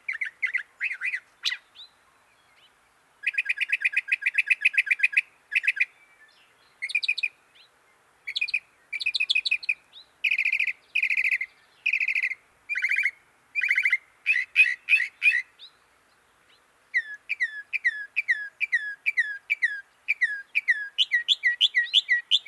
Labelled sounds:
Northern Mockingbird (Mimus polyglottos)
- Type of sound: song